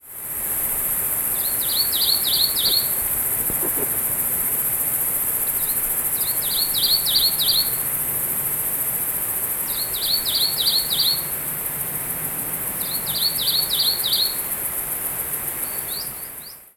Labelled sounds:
Rufous-crowned Greenlet (Hylophilus poicilotis)
- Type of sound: song
- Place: São Francisco Xavier, São José dos Campos, São Paulo state, Brazil
- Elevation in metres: 1300
- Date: 2012-02-02 09:00